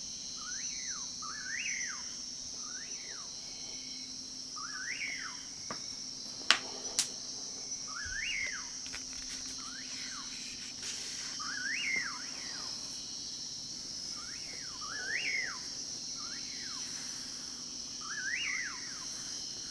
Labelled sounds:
Pauraque (Nyctidromus albicollis)